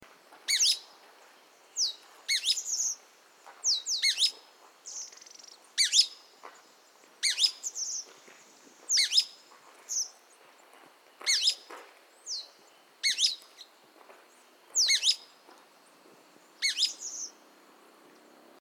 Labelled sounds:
Golden-crowned Flycatcher (Myiodynastes chrysocephalus)
- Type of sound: call
- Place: Oxapampa, Pasco Region, Peru
- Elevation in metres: 2100
- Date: 2013-09-24 08:18
- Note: Closeby, often heard, best I have!